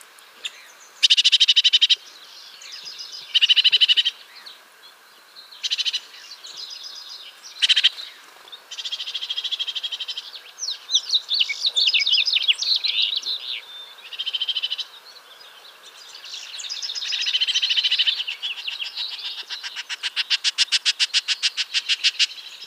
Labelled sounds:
Oak Titmouse (Baeolophus inornatus)